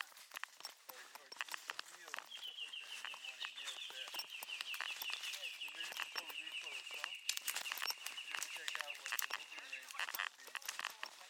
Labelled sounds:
Caribbean Hornero (Furnarius longirostris)
- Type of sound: duet
- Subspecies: endoecus
- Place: Colosó, Sucre, Colombia
- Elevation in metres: 120
- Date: 2016-12-04 10:00
- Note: Original recording filtered